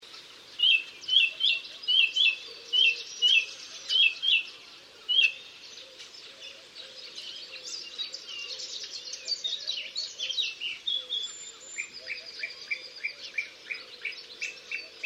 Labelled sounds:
Song Thrush (Turdus philomelos)
- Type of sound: song
- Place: Embassament d'Utxesa-Secà, Segrià, Catalunya, Spain
- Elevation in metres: 150
- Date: 2021-04-04 10:30